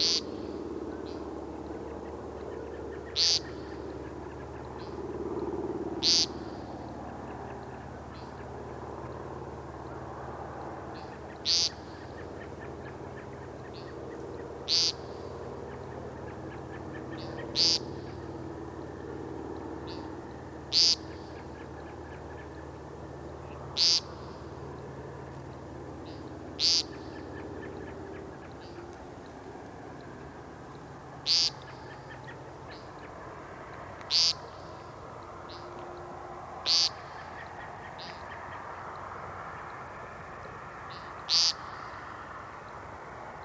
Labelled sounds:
American Woodcock (Scolopax minor)
- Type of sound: song